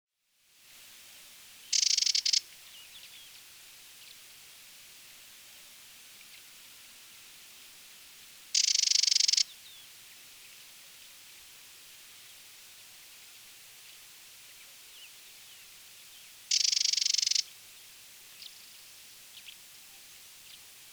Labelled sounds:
Spectacled Warbler (Curruca conspicillata)
- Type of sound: call
- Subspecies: conspicillata
- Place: Barrage al Mansour, Ouarzazate, Morocco
- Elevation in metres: 1100
- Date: 2014-03-09 8:30